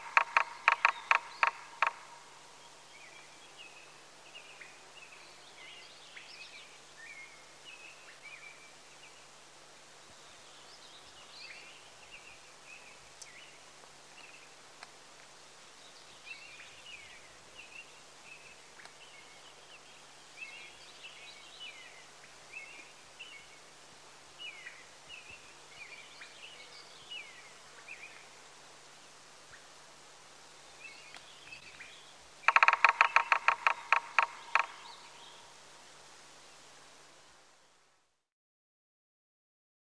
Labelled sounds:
Red-naped Sapsucker (Sphyrapicus nuchalis)